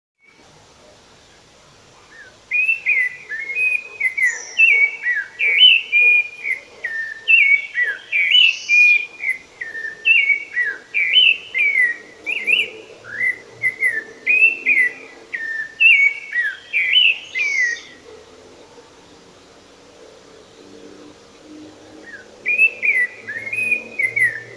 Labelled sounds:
Rufous-bellied Thrush (Turdus rufiventris)
- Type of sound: song
- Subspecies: rufiventris
- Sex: male
- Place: Pelotas, Pelotas, Rio Grande do Sul, Brazil
- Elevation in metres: 0
- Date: 2015-11-07 05:45